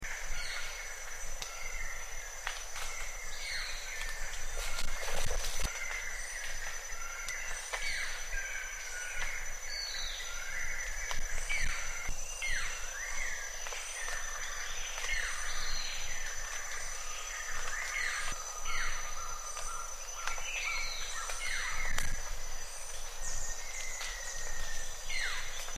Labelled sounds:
Amazonian Scrub Flycatcher (Sublegatus obscurior)
- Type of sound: call
- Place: Reserva Biologica do Gurupi, Brazil
- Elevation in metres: 190
- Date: 2013-07-17 10:00
- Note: Canopy of a treefall gap in terra firme forest. Calls at 03s, 09s, 15s, 20s